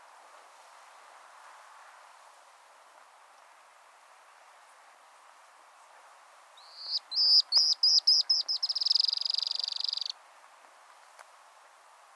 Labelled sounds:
Scribble-tailed Canastero (Asthenes maculicauda)
- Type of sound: song